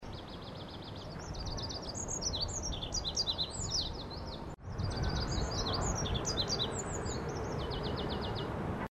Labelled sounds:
Olive-backed Pipit (Anthus hodgsoni)
- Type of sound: song
- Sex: male
- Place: Yuzhno-Sakhalinsk, Gorod Yuzhno-Sakhalinsk, Sakhalinskaya oblast', Russian Federation
- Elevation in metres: 130
- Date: 2013-07-11 10:00